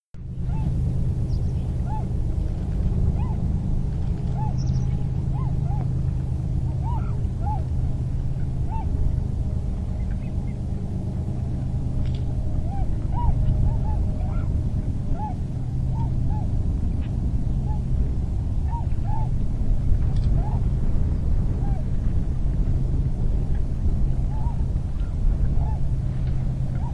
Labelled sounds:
Tundra Swan (Cygnus columbianus)
- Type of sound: call
- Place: Kipp's Lake, Blackfeet Res, Glacier County, Montana, United States
- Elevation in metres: 1300
- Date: 2015-10-24 08:32